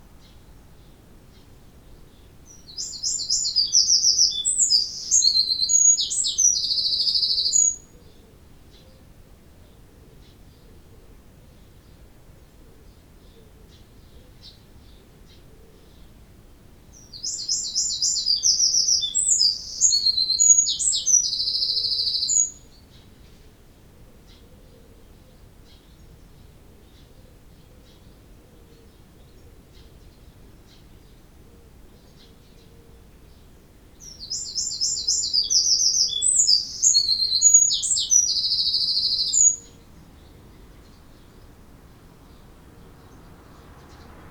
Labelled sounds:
Eurasian Wren (Troglodytes troglodytes)
- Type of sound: song
- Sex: male
- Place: Ryedale District (near Helperthorpe), North Yorkshire, England, United Kingdom
- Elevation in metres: 80
- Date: 2014-06-19 05:00
- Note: Wren song ... not filtered ... LS 11 integral mics ... recorded while recording another species